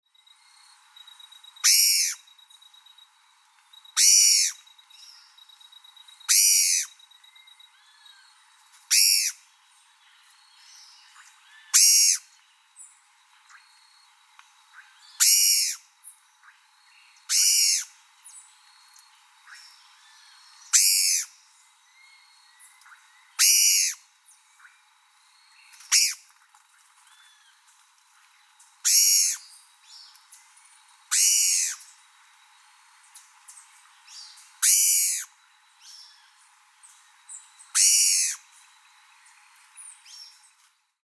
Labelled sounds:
Tufted Antshrike (Mackenziaena severa)
- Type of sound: call
- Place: Piraí, Rio de Janeiro, Brazil
- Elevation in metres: 400
- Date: 2018-06-06 08:00